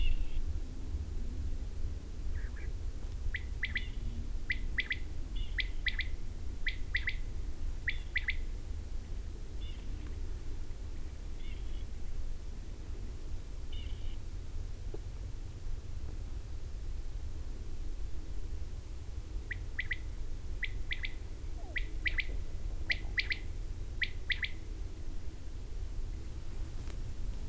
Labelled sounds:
Common Quail (Coturnix coturnix)
- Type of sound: song
- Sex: male
- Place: Ryedale District (near Helperthorpe), North Yorkshire, England, United Kingdom
- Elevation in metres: 80
- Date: 2011-06-25 22:34